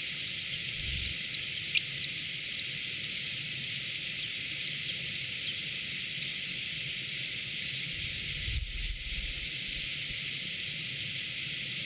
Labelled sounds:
White-throated Dipper (Cinclus cinclus)